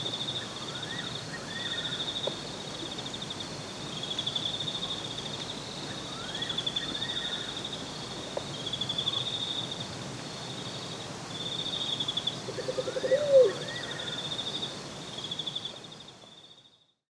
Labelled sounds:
Southern White-faced Owl (Ptilopsis granti)
- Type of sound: song